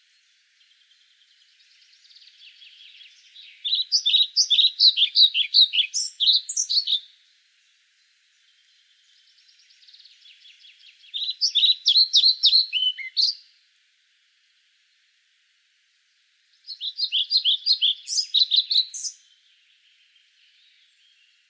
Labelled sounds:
European Pied Flycatcher (Ficedula hypoleuca)
- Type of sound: song